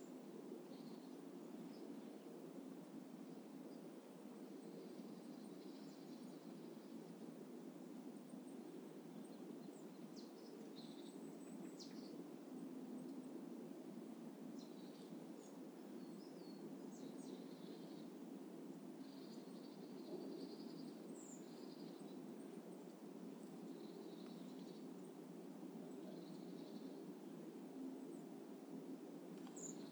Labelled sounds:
Marsh Tit (Poecile palustris)
- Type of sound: call